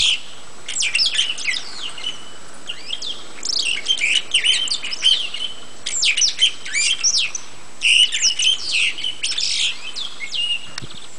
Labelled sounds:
Yellow-rumped Marshbird (Pseudoleistes guirahuro)
- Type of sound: song
- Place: Witmarsum, Santa Catarina, Brazil
- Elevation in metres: 600
- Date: 2010-08-25 09:41